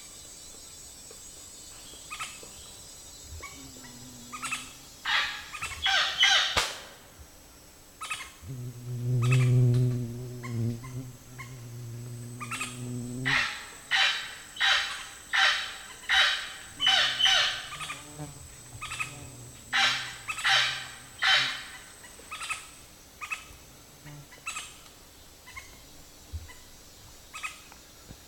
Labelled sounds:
Crimson-crested Woodpecker (Campephilus melanoleucos)